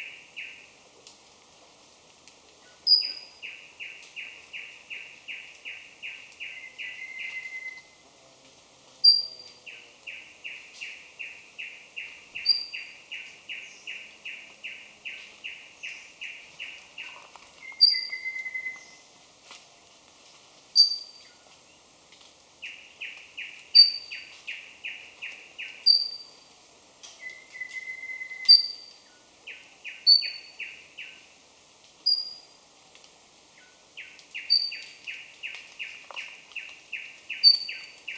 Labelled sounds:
Sakhalin Leaf Warbler (Phylloscopus borealoides)
- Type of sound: call